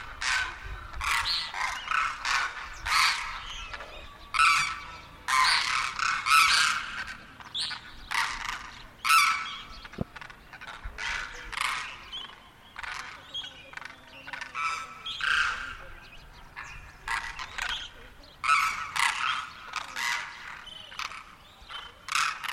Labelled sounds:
Demoiselle Crane (Grus virgo)